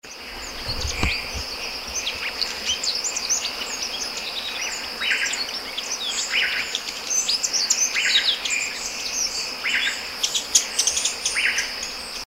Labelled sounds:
Cameroon Sunbird (Cyanomitra oritis)
- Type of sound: song
- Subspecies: bansoensis
- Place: Mount Oku, Bamenda Highlands, Cameroon
- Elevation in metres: 2300
- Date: 2012-04-05
- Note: singing from the underbrush in a small clearing in the forest